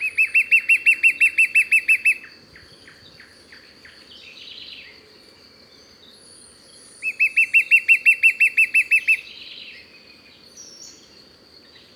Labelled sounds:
East Amazonian Fire-eye (Pyriglena leuconota)
- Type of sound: song